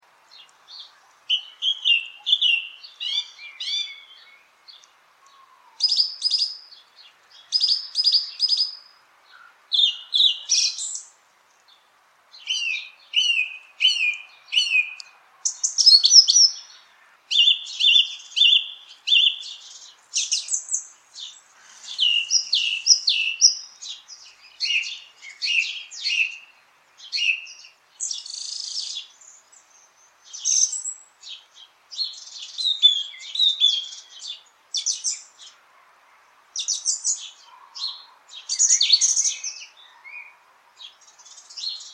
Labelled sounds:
Song Thrush (Turdus philomelos)
- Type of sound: song
- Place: Briteiros (Santo Estêvão), Guimarães, Braga, Portugal
- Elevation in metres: 130
- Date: 2024-05-01 18:47